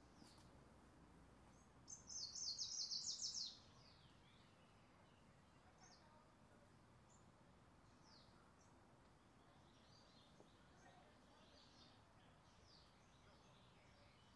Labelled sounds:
Greenish Warbler (Phylloscopus trochiloides)
- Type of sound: song